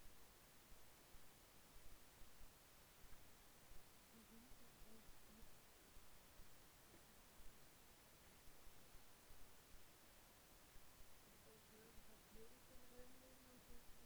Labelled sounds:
Panaitoliko Greek Bush-cricket (Parnassiana panaetolikon)